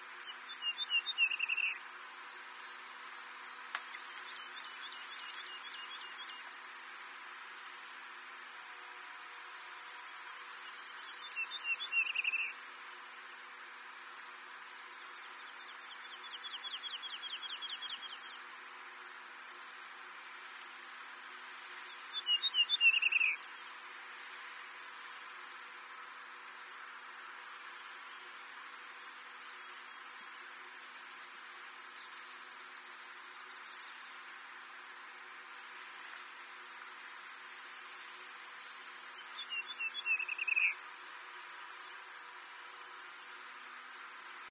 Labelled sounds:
Common Rock Thrush (Monticola saxatilis)
- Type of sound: song